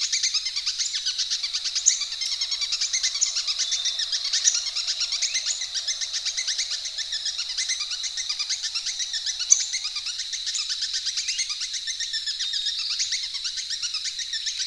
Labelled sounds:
Rufous-fronted Thornbird (Phacellodomus rufifrons)
- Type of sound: call
- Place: Carmo road, Rio de Janeiro, Brazil
- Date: 2004-07-28 10:15
- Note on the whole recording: ID certainty 100%. (Archiv. tape 325 side B track 17 seq. A)